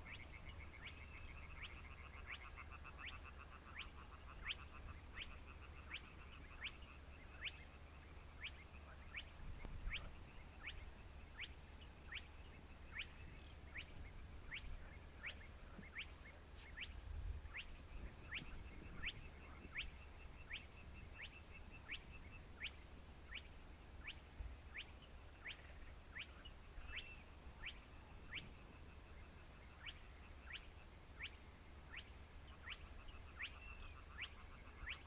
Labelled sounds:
Spotted Crake (Porzana porzana)
- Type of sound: song